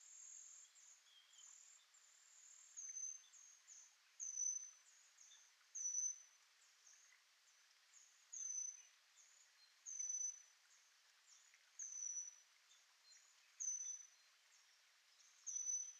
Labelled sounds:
White-crowned Forktail (Enicurus leschenaulti)
- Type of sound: call